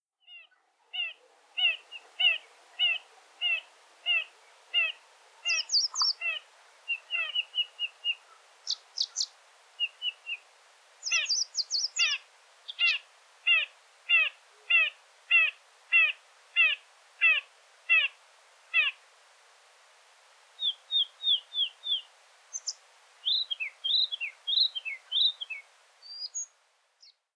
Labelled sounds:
Acacia Pied Barbet (Tricholaema leucomelas)
- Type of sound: call
- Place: Klerksdorp, Southern DC, North West, South Africa
- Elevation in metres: 1400
- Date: 2019-08-01 06:30